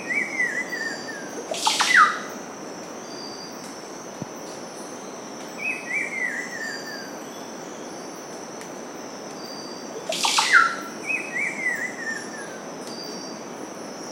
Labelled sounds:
Russet-backed Oropendola (Psarocolius angustifrons)
- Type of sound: song